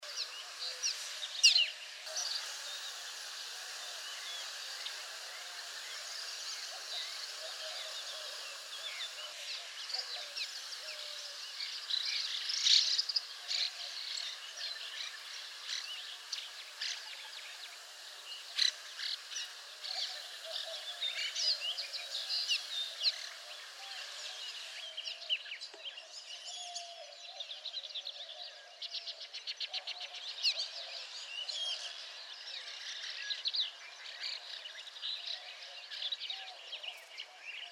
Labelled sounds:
American Cliff Swallow (Petrochelidon pyrrhonota)
- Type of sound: call
- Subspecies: melanogaster
- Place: Presa Chiculi, Rio Yaqui, Sonora, Mexico
- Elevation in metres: 40
- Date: 2018-05-09 08:03
- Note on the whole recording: colony, at first regular calls, then increasingly protesting my presence; calls in flight; melanogaster; interval shortened at 1:56, 2:57,3:00; colony no 1 recorded at this spot (of two adjacent ones)